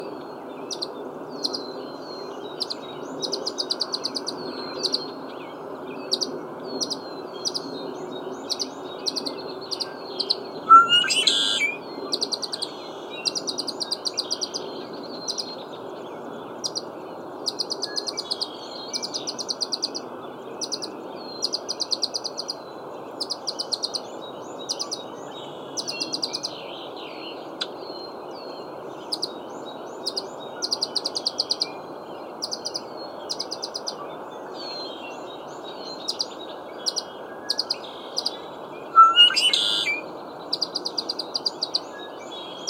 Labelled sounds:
Red-winged Blackbird (Agelaius phoeniceus)
- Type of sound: call, song
- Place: Olympia, Thurston County, Washington, United States
- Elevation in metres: 50
- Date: 2019-04-03 06:20